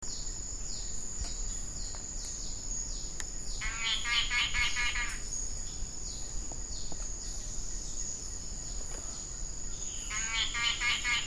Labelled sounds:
Saffron-crested Tyrant-Manakin (Neopelma chrysocephalum)
- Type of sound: song
- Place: Mitu, Vaupes, Colombia
- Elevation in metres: 170
- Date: 2012-01-09 06:30